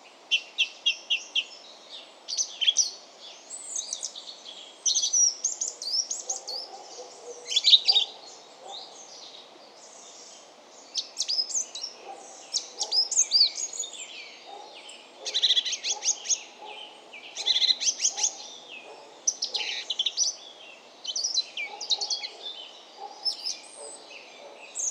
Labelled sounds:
Song Thrush (Turdus philomelos)
- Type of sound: song